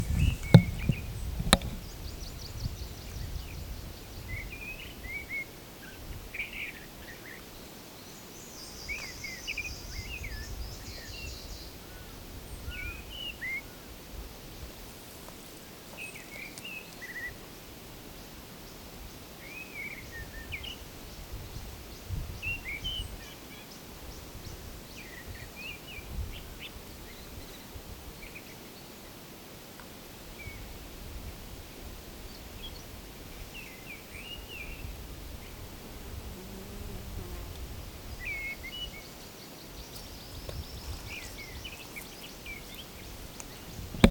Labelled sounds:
Chinese Thrush (Turdus mupinensis)
- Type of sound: song
- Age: adult
- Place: 东灵山, Beijing, China
- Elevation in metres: 1500
- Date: 2022-07-09 06:00